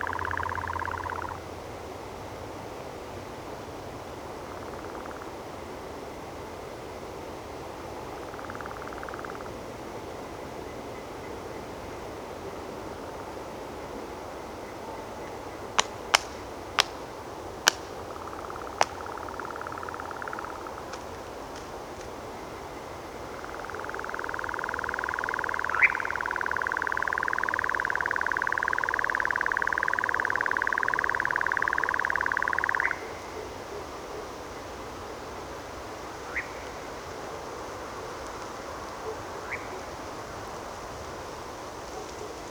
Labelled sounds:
European Nightjar (Caprimulgus europaeus)